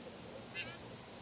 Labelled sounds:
Trumpeter Finch (Bucanetes githagineus)
- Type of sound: flight call, nocturnal flight call
- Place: Province de Boulemane, Fès-Meknès, Morocco
- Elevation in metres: 950
- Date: 2020-06-03 00:40